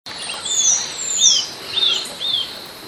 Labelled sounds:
Grey-capped Tyrannulet (Phyllomyias griseocapilla)
- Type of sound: song
- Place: Trilha dos Tucanos, Tapirai, São Paulo, Brazil
- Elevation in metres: 750
- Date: 2018-09-08 8:18